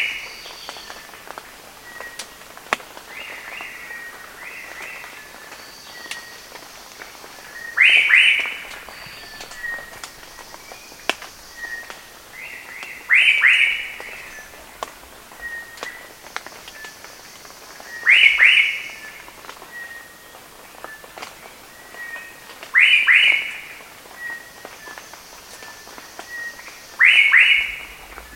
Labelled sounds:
Fülleborn's Boubou (Laniarius fuelleborni)
- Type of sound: call